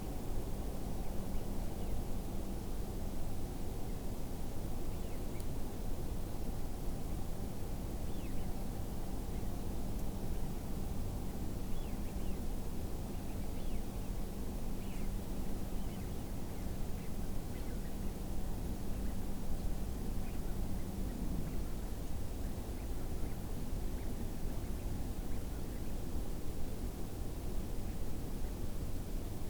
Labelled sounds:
Eurasian Wigeon (Mareca penelope)
- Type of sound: nocturnal flight call
- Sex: female, male
- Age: adult
- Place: Great Britain (near Huddersfield), West Yorkshire, England, United Kingdom
- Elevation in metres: 150
- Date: 2022-03-28 03:27